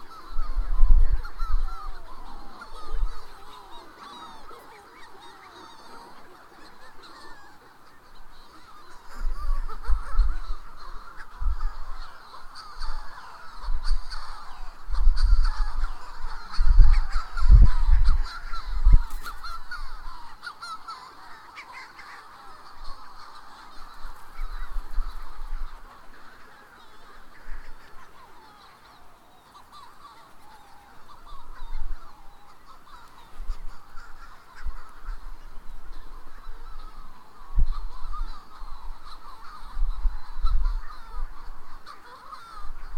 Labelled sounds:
Manx Shearwater (Puffinus puffinus)